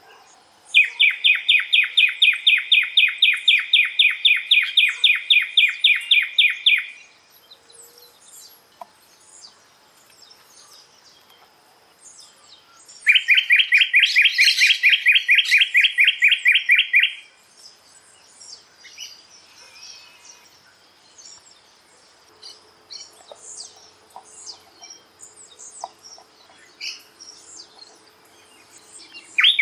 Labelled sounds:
Buff-breasted Wren (Cantorchilus leucotis)
- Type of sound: song
- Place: Reserva do Setor Sítio de Recreio Caraíbas-Goiânia, Goiás, Brazil
- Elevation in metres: 750
- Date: 2021-12-29 7:06